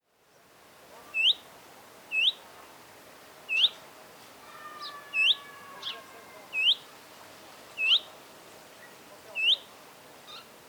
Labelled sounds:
Common Redstart (Phoenicurus phoenicurus)
- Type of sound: call
- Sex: male
- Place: Iles du Frioul, Marseille, Bouches-du-Rhône, Provence-Alpes-Côte d'Azur, France
- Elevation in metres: 10
- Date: 2015-10-11 11:50
- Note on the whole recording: Migration stop-over. High-pass filter (1000Hz, 6dB)